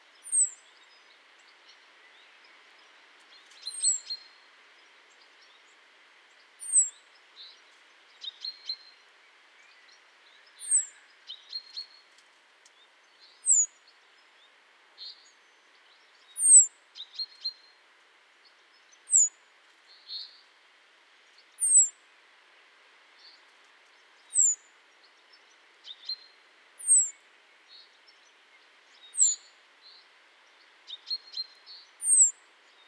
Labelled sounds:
Cirl Bunting (Emberiza cirlus)